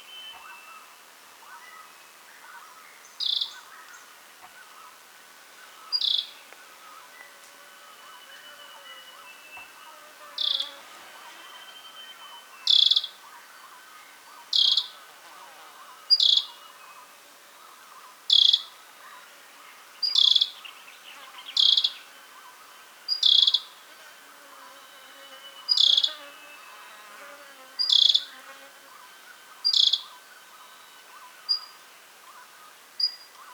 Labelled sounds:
Little Pied Flycatcher (Ficedula westermanni)